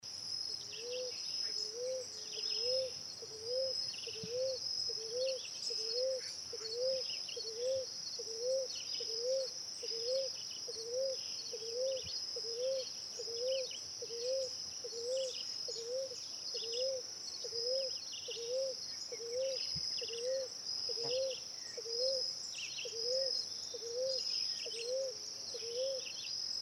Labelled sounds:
Ruddy Ground Dove (Columbina talpacoti)
- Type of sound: song
- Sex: male
- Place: Rio Preto, Itanhaém, São Paulo, Brazil
- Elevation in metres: 20
- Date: 2016-12-21 07:00